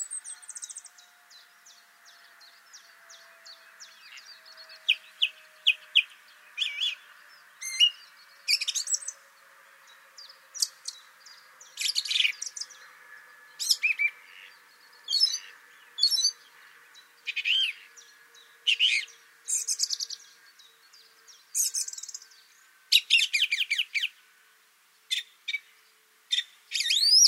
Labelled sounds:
Song Thrush (Turdus philomelos)
- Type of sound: Song